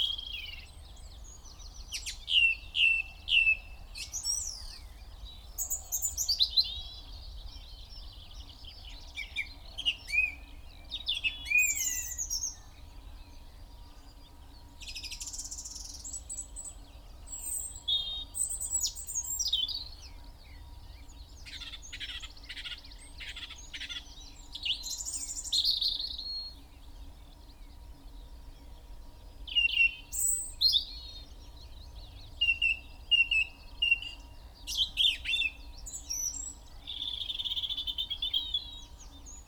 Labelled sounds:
Song Thrush (Turdus philomelos)
- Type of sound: song